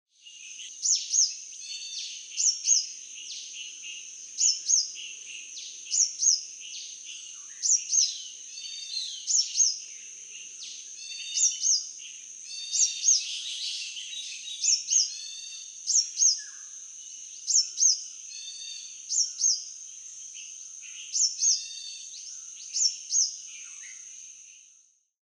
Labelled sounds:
Purple-rumped Sunbird (Leptocoma zeylonica)
- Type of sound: call
- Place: Kitulgala village area, Sri Lanka
- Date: 2016-03-21 8:00